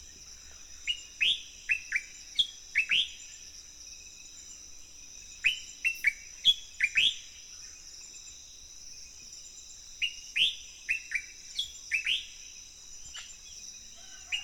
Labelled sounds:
Common Bulbul (Pycnonotus barbatus)
- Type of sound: song
- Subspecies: inornatus
- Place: New Debiso, Bia West, Western Region, Ghana
- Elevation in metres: 200
- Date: 2001-01-20 06:30